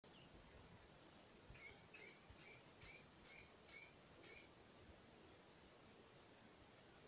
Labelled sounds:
Strickland's Woodpecker (Leuconotopicus stricklandi)
- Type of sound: call
- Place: Área Natural Protegida San Juan del Monte, Mexico
- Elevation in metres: 2500
- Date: 2018-03-09 10:00